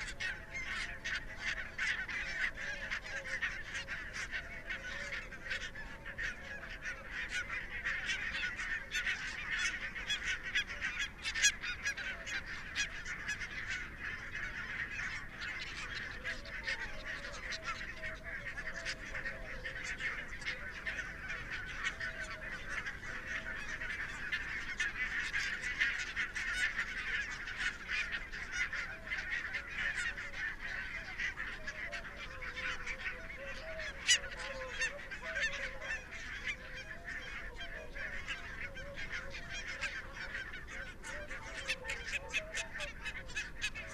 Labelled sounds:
Barnacle Goose (Branta leucopsis)